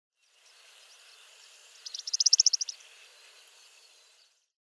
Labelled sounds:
Eastern Meadowlark (Sturnella magna)
- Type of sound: call
- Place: Joe Overstreet Rd, Lake Kissimmee, Osceola County, Florida, United States
- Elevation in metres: 20
- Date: 2013-11-24 08:54